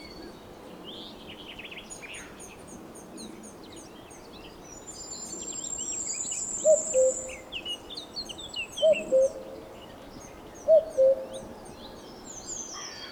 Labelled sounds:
Common Cuckoo (Cuculus canorus)
- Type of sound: song